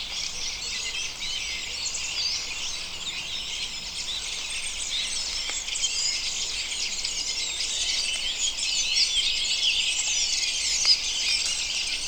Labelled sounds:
Redwing (Turdus iliacus)
- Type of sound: call